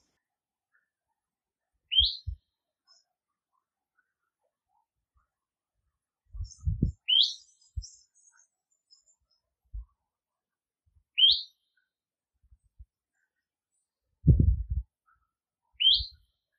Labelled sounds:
Sombre Greenbul (Andropadus importunus)
- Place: Greater Plettenberg Bay, South Cape DC, Western Cape, South Africa
- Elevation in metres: 20
- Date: 2020-08-23 10:00